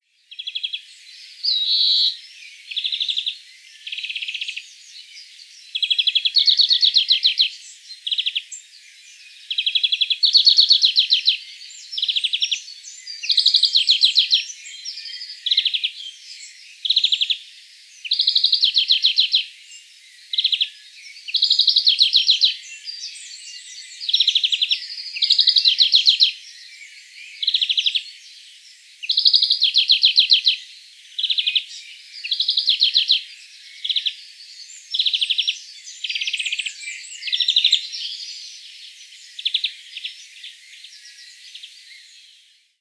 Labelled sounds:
European Greenfinch (Chloris chloris)
- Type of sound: song
- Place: Heide-Ruesdorf, Dithmarschen, Schleswig-Holstein, Germany
- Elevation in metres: 7
- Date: 2007-05-17